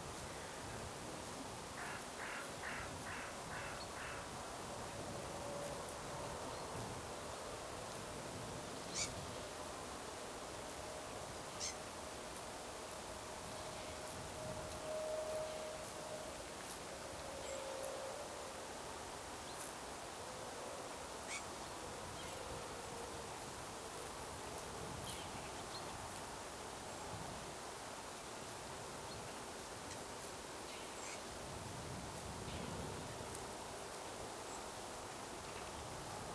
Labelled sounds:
Common Starling (Sturnus vulgaris)